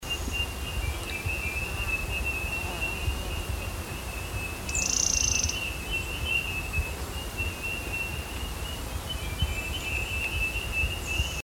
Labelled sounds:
Cinnamon Flycatcher (Pyrrhomyias cinnamomeus)
- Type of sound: call
- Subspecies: assimilis
- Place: Magdalena: San Lorenzo ridge, Sierra Nevada de Santa Marta, Colombia
- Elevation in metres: 2580
- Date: 2007-02-04 09:50
- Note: Humid forest. Krabbe (2008) cut 2. Tape reference: B 615